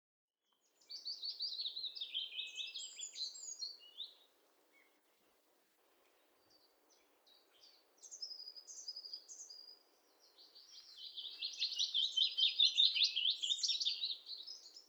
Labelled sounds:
Willow Warbler (Phylloscopus trochilus)
- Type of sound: song
- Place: Helgøya, Ringsaker, Hedmark, Norway
- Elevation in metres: 280
- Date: 2019-04-29 17:53